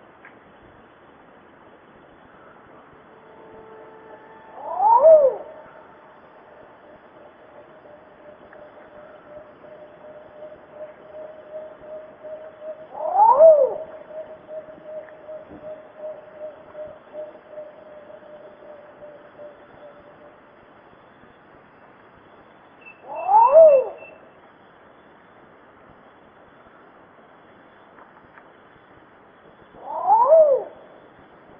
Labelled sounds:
Long-tailed Potoo (Nyctibius aethereus)
- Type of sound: song